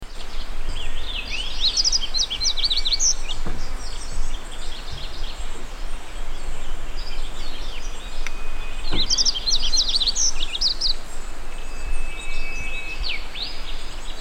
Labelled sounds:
Yellow-throated Bunting (Emberiza elegans)
- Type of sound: song
- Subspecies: elegantula
- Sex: male
- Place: fields north of Changqing town, Shaanxi, China
- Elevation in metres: 1130
- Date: 2012-06-24 15:00
- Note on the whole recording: Singing from a wire above rough fallow arable land